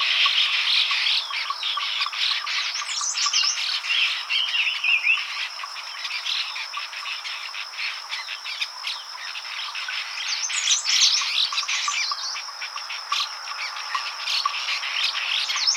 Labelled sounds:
Blue-winged Minla (Actinodura cyanouroptera)
- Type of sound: call